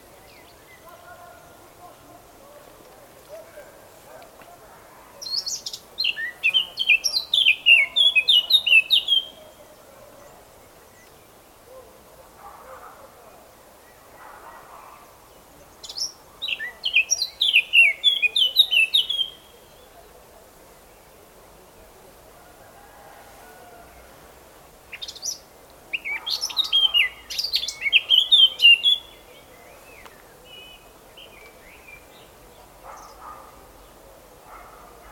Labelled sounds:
Eurasian Blackcap (Sylvia atricapilla)
- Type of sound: song